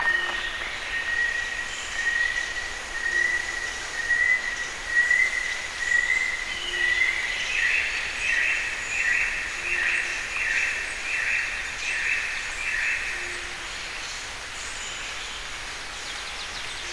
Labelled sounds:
Singing Quail (Dactylortyx thoracicus)
- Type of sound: song
- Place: Lagos de Montebello, Chiapas, Mexico
- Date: 2003-04-12 09:00
- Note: ID certainty 100%. (Archiv. tape 166 side A track 7 seq. A)